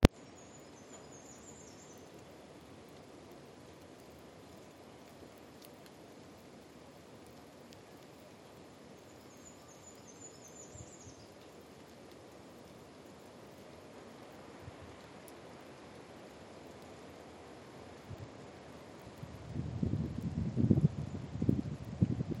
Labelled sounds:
Goldcrest (Regulus regulus)
- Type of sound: song
- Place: Celico, Province of Cosenza, Calabria, Italy
- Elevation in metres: 1500
- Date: 2024-02-24 08:47